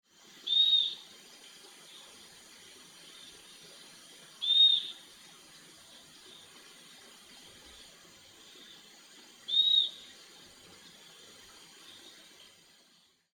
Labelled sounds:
Southern Beardless Tyrannulet (Camptostoma obsoletum)
- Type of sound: alarm call
- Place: Esquipulas, Quepos. Puntarenas, Costa Rica
- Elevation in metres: 260
- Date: 2022-09-11 07:00
- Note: Call in response to Ferruginous pygmy owl